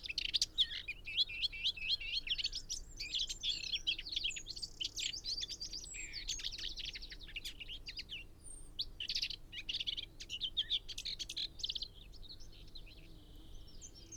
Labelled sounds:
Lesser Whitethroat (Curruca curruca)